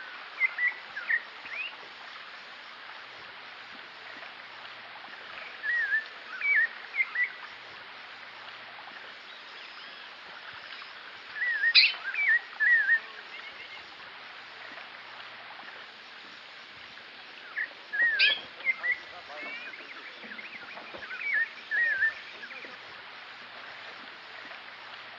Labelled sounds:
Pale-breasted Thrush (Turdus leucomelas)
- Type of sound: song